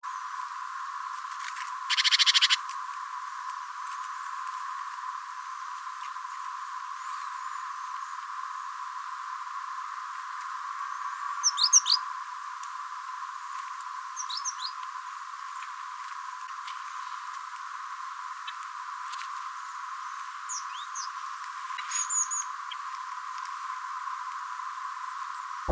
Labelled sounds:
Great Tit (Parus major)
- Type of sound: alarm call, call
- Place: Cheboksary, gorod Cheboksary, Республика Чувашская - Чувашия, Russian Federation
- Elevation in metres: 190
- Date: 2014-11-22 10:00